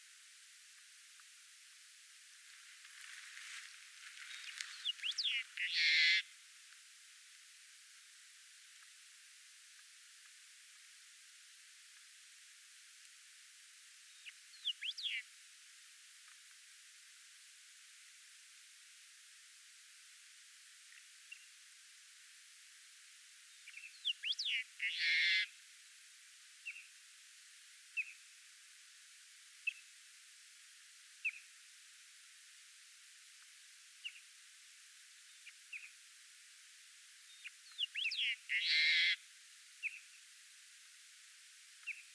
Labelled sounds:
Long-tailed Meadowlark (Leistes loyca)
- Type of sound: song